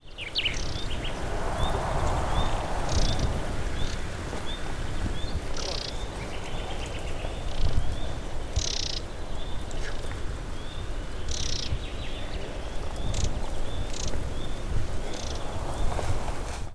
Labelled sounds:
Moltoni's Warbler (Curruca subalpina)
- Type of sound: call
- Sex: male
- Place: Serra de Tramuntana (near Escorca), Illes Balears, Illes Balears, Spain
- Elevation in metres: 750
- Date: 2017-06-19 19:00